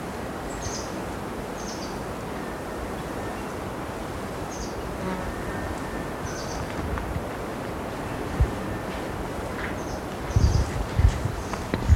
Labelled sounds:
Yellowhead (Mohoua ochrocephala)
- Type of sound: call
- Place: Ulva I., Stewart Island, New Zealand
- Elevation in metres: 20
- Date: 2010-02-16 13:00